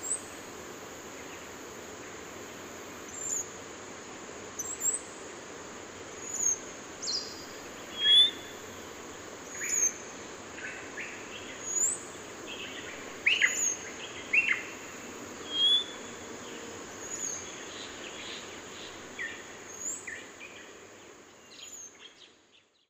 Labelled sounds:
Polynesian Starling (Aplonis tabuensis)
- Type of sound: song